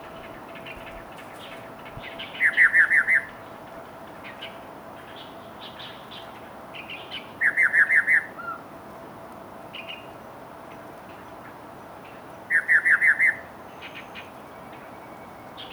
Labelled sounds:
Taiwan Scimitar Babbler (Pomatorhinus musicus)
- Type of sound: song